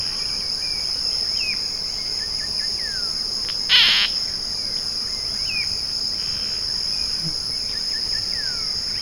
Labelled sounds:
White-bellied Spinetail (Mazaria propinqua)
- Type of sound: call
- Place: Isla Riberalta, Beni, BO, Bolivia
- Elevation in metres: 150
- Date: 2005-11-14 05:45
- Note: track T425. Habitat: Tessaria (dense, young). Weather: Clear, humid. Perch height: 1m. Distance to observer: 5m. Id-ed by: Voice+Sight. Sex of main vocalizer: ?. Number vocalizing: 1